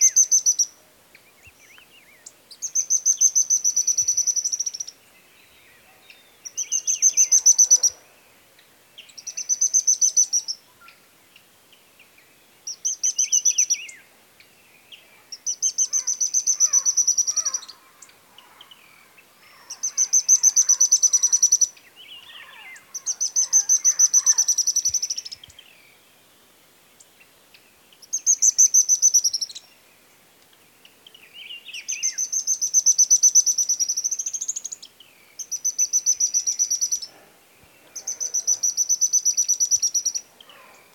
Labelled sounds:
Stripe-crowned Spinetail (Cranioleuca pyrrhophia)
- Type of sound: song